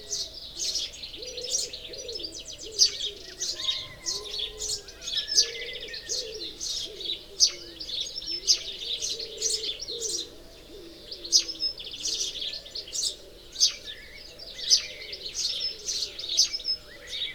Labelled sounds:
Eurasian Tree Sparrow (Passer montanus)
- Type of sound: call